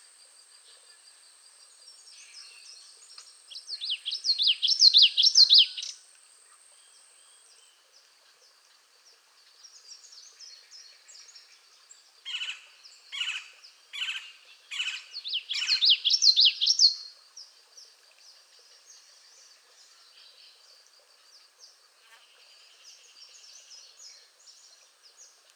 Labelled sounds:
Common Yellowthroat (Geothlypis trichas)
- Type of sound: song